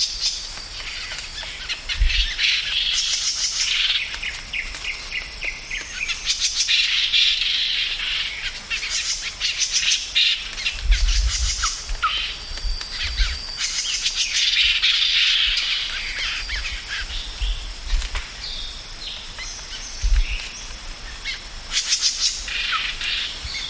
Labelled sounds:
Grey-cheeked Tit-Babbler (Mixornis flavicollis)